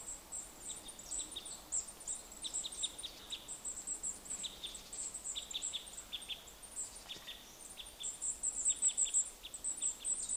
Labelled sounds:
Common Firecrest (Regulus ignicapilla)
- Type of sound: call